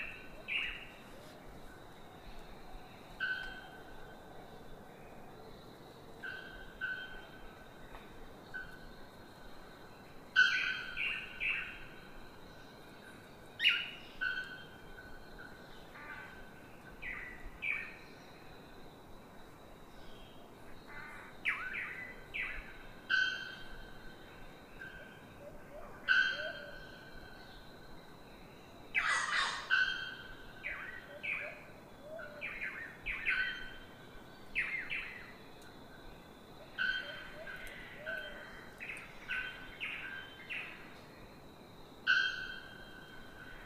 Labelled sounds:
Bare-throated Bellbird (Procnias nudicollis)
- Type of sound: song